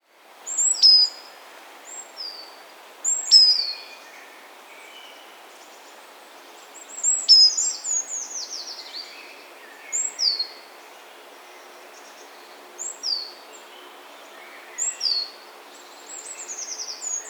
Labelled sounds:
Great Tit (Parus major)
- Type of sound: call, mimicry/imitation
- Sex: male
- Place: Mustavuori, Helsinki, Uusimaa, Finland
- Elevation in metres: 20
- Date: 2021-04-04 07:40
- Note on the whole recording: Great tit mimicking Coal Tit: great tit in the foreground e.g. at 0,5'', 3'' and 7''. Coal Tit in the background e.g. at 1,9''and 9,9''